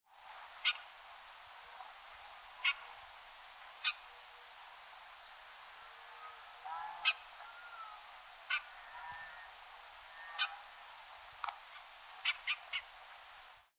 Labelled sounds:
Black Siskin (Spinus atratus)
- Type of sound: call
- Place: Junin Lake, Junín, Peru
- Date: 2008-08-01 10:00
- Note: ID certainty 100%. (Archiv. tape 535 side A track 95 seq. A)